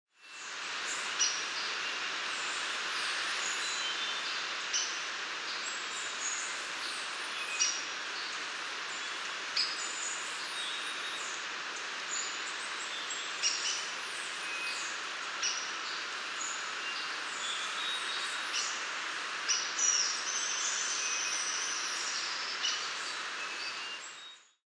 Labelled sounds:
Hairy Woodpecker (Leuconotopicus villosus)
- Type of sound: call
- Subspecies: extimus
- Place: Finca Lerida, Panama
- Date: 2015-03-04 07:00